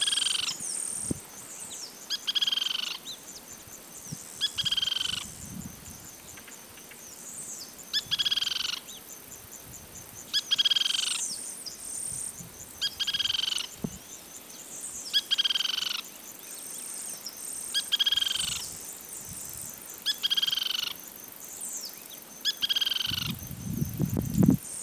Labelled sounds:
Dark-breasted Spinetail (Synallaxis albigularis)
- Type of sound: song